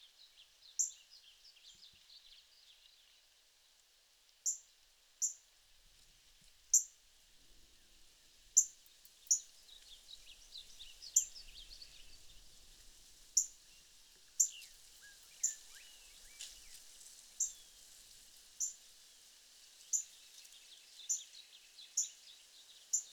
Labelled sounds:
Northern Cardinal (Cardinalis cardinalis)
- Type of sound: call
- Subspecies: coccineus
- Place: Paso de Ovejas, Veracruz, Mexico
- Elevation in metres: 70
- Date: 2019-07-27 18:30